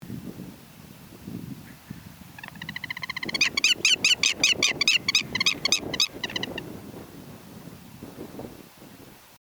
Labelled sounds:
Andean Lapwing (Vanellus resplendens)
- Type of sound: alarm call, call
- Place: Pichincha, Ecuador
- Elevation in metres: 4000
- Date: 2017-11-23 11:00
- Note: About 20ft away paramo grassland with multiple juveniles nearby